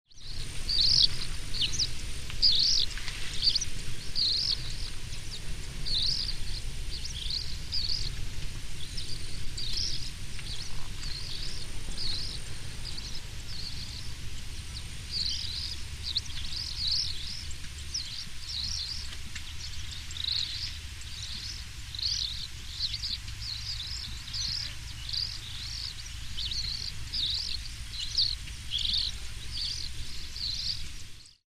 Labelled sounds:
Madagascar Lark (Eremopterix hova)
- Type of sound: song
- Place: Tulear plains, Toliara, Madagascar
- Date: 2012-10-16 10:00